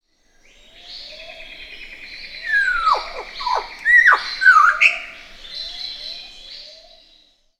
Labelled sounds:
Albert's Lyrebird (Menura alberti)
- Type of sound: song
- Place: Lamington National Park (near O'reilly), Queensland, Australia
- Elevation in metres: 900
- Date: 2012-12-20 06:30